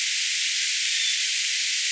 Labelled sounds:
Hermit Thrush (Catharus guttatus)
- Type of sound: nocturnal flight call
- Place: Rahway, Union County, New Jersey, United States
- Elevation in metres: 10
- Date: 2021-05-06 20:30
- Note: NFC Suburb Recording extended 5 hours